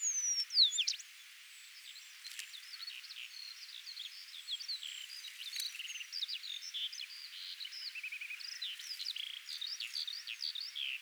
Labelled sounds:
Eurasian Penduline Tit (Remiz pendulinus)
- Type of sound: song